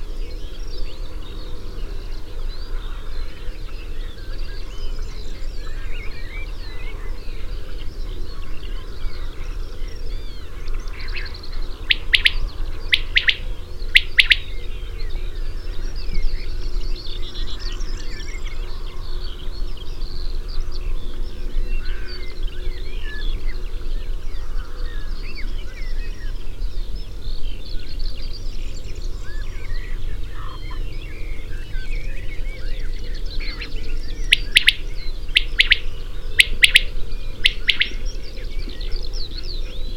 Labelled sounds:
Common Quail (Coturnix coturnix)
- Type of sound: call